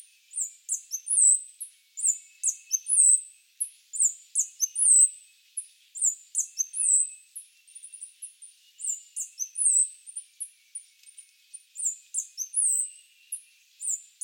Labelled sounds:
Sierra Nevada Brushfinch (Arremon basilicus)
- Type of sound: song